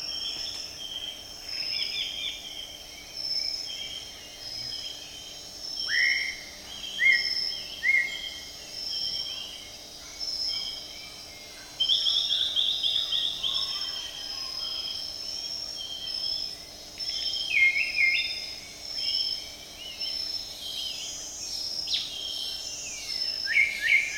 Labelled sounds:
Lawrence's Thrush (Turdus lawrencii)